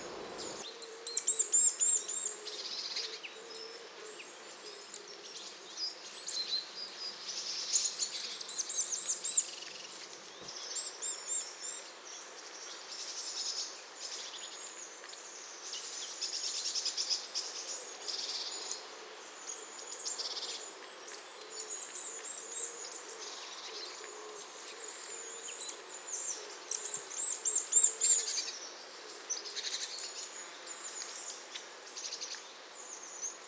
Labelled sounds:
Eurasian Nuthatch (Sitta europaea)
- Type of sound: call, sharp series of calls, si-si-si-si
- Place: Gambaiseuil, Yvelines, Île-de-France, France
- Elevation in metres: 150
- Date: 2020-07-19 07:00